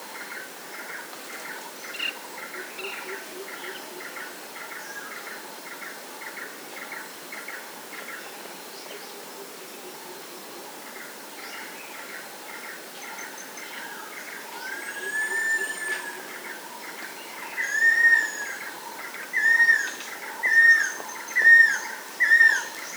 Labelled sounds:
Banded Kingfisher (Lacedo pulchella)
- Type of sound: song